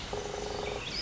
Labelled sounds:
Pale-crested Woodpecker (Celeus lugubris)
- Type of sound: drumming
- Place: Poxoréo, Mato Grosso, Brazil
- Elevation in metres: 340
- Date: 2012-07-25 07:00